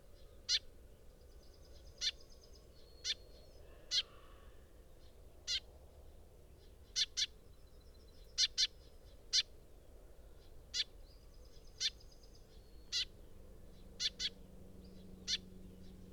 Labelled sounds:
Eurasian Tree Sparrow (Passer montanus)
- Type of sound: call